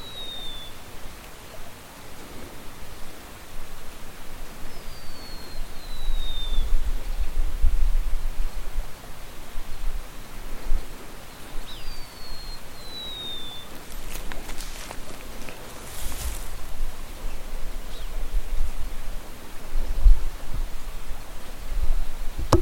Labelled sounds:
Buff-breasted Mountain Tanager (Dubusia taeniata)
- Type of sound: song